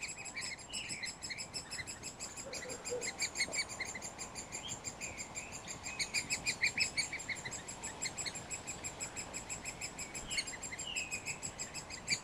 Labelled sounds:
Great Spotted Woodpecker (Dendrocopos major)